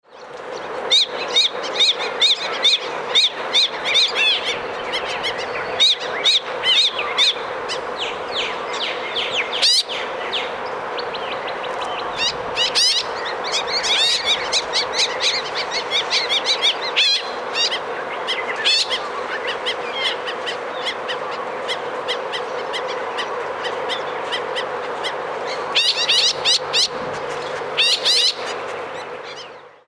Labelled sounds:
White-breasted Woodswallow (Artamus leucorynchus)
- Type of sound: call
- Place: Cairns, Queensland, Australia
- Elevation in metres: 0
- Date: 2015-08-09 07:00